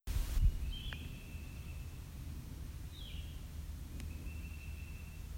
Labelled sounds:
Yellow-throated Vireo (Vireo flavifrons)
- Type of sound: song
- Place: Riverside Road Grasslands, United States
- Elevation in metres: 30
- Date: 2018-06-24 9:37